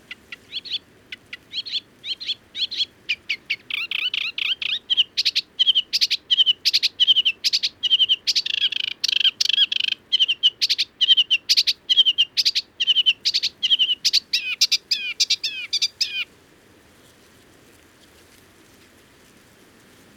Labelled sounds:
Eurasian Reed Warbler (Acrocephalus scirpaceus)
- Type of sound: song